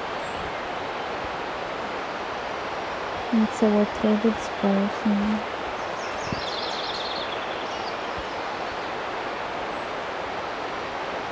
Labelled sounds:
White-throated Sparrow (Zonotrichia albicollis)